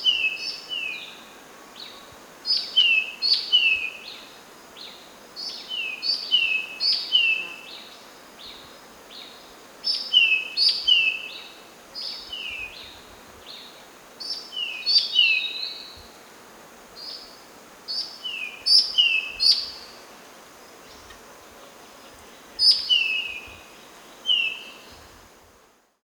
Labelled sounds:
Dusky Tit (Melaniparus funereus)
- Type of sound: call